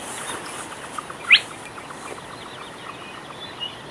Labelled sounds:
Jack Snipe (Lymnocryptes minimus)
- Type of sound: song
- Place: Bagna Rozwarowskie, Poland
- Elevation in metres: 0
- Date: 2020-04-30 23:00